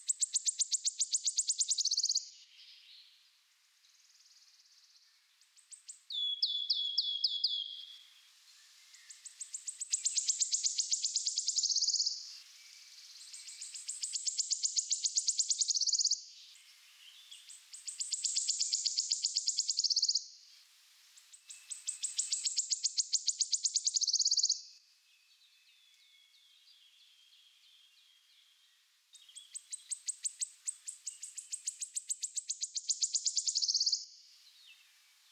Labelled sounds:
Wood Warbler (Phylloscopus sibilatrix)
- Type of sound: call, song
- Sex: male
- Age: adult
- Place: Guéret, Creuse, Nouvelle-Aquitaine, France
- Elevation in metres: 650
- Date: 2021-04-24 19:30